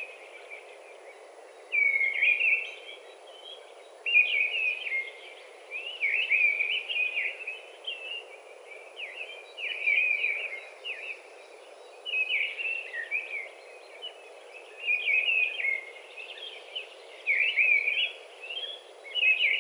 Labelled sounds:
Mistle Thrush (Turdus viscivorus)
- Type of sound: song